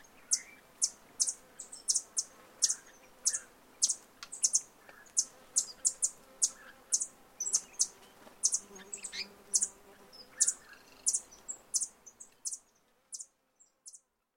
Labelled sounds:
Red Fody (Foudia madagascariensis)
- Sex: female
- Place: La Roche Ecrite Nature Reserve, Réunion, France
- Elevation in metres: 1500
- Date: 2019-03-04 16:00